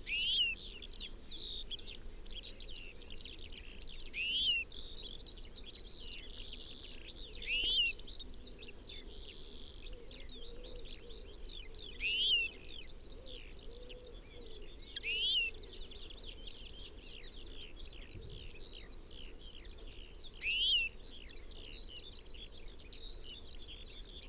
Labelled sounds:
European Goldfinch (Carduelis carduelis)